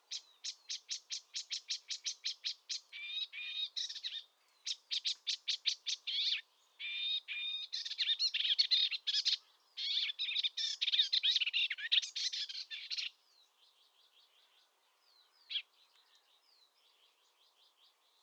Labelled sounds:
Melodious Warbler (Hippolais polyglotta)
- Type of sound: song